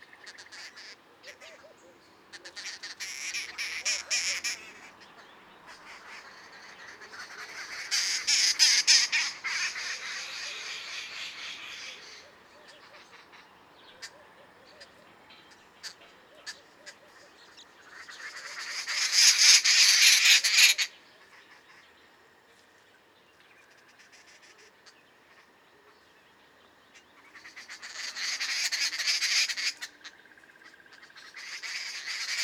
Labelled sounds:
Arrow-marked Babbler (Turdoides jardineii)
- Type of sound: call